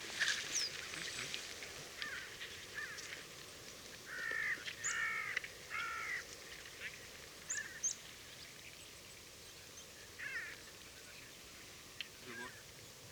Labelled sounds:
Pin-tailed Sandgrouse (Pterocles alchata)
- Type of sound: flight call
- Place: Arrondissement d'Arles (near Saint-Martin-de-Crau), Bouches-du-Rhone, Provence-Alpes-Côte d'Azur, France
- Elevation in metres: 20
- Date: 2022-11-13 09:00